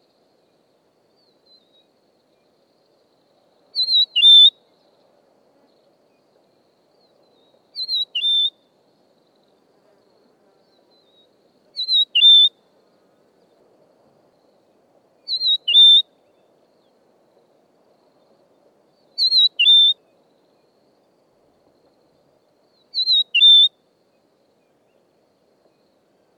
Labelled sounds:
Rufous-naped Lark (Mirafra africana)
- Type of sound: song